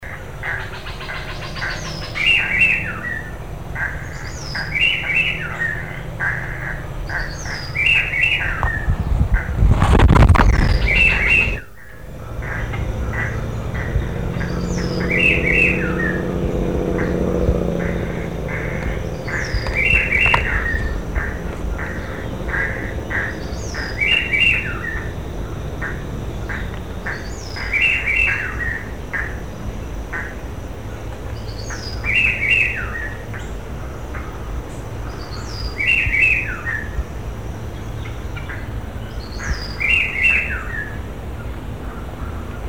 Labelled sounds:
White-breasted Wood Wren (Henicorhina leucosticta)
- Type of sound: song
- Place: Estacion La Pradera (parte alta), Municipio Don Matias, Antioquia, Colombia
- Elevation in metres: 1550
- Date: 2000-06-19 10:41